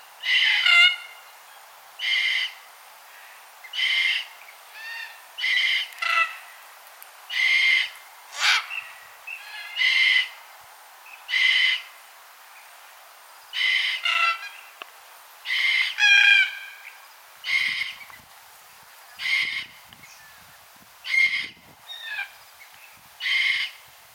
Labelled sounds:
Red-tailed Black Cockatoo (Calyptorhynchus banksii)
- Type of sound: call